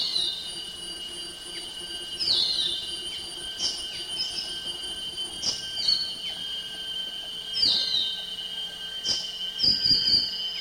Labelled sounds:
Streaked Bulbul (Ixos malaccensis)
- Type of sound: song